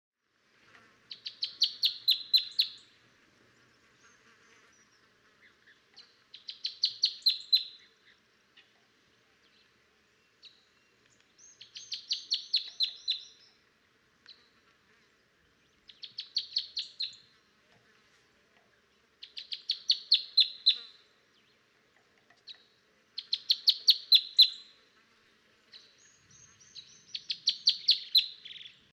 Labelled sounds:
Chaco Earthcreeper (Tarphonomus certhioides)
- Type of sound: song
- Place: San Jose de las Salinas, Córdoba, Argentina
- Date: 2013-10-11 09:00